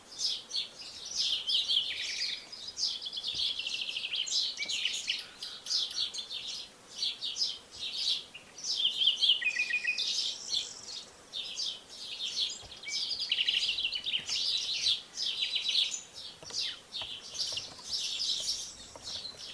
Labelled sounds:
House Sparrow (Passer domesticus)